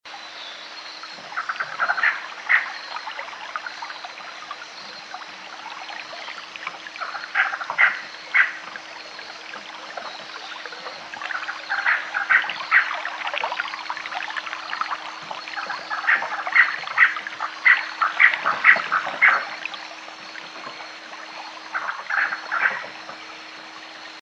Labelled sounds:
Bananal Antbird (Cercomacra ferdinandi)
- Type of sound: duet
- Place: Rio Manuel Alves Pequeno, Goiatins, Tocantins, Brazil
- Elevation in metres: 175
- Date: 2004-05-07 7:00